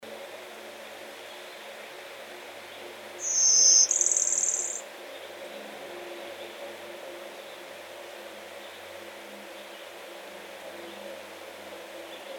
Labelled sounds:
Blue-winged Warbler (Vermivora cyanoptera)
- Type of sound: song
- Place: Jockey Hollow, Harding Township (near Morristown), Morris County, New Jersey, United States
- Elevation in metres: 170
- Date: 2000-05-16 09:10